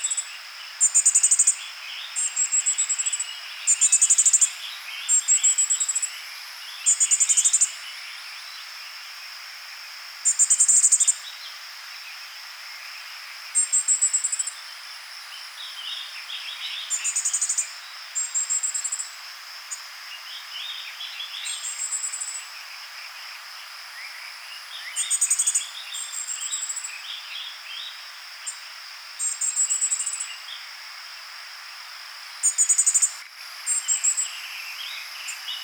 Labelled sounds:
Chestnut-bellied Tit (Sittiparus castaneoventris)
- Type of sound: song